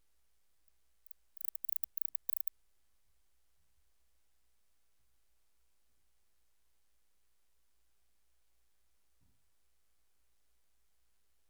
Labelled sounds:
Balkan Saw Bush-cricket (Barbitistes yersini)
- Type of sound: calling song
- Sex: male
- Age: adult
- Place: Trieste, E of Borgo Grotta Gigante, loc1, Italy
- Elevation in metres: 270
- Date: 1995-06-17
- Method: studio recording
- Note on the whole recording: Individual: 1, mic att, mic op 10 cm van man B, op 40 cm van man A, 18°C, setting:2, social: mm